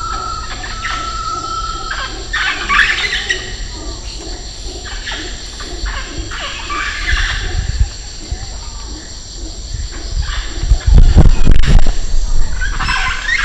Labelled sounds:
Great Tinamou (Tinamus major)
- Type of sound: song